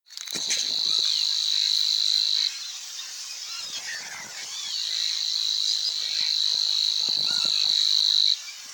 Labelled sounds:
Savi's Warbler (Locustella luscinioides)
- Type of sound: song
- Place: Gmina Brodnica, śremski, wielkopolskie, Poland
- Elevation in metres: 60
- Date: 2019-07-05 17:00
- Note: Comments: None. Recording modifications: High-pass filter 12 dB, 1000Hz. Normalized (DC offset, peak amplitude to -2.0 dB). Habitat (inc. vegetation and level): Reed bed bordering a drained fish pond. Bird singing while perched atop a reed. Behaviour: Bird singing without stimulation. Changed reeds between the two verses. Sex (with ID cues): None. Weather and other conditions: Cloudy afternoon. Comments on other birds: Vanellus vanellus calling at 0:01, 0:03, 0:04 and 0:07